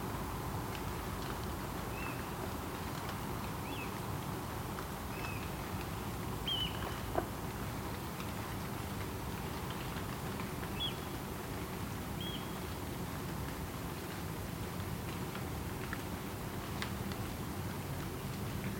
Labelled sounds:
Eurasian Oystercatcher (Haematopus ostralegus)
- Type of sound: nocturnal flight call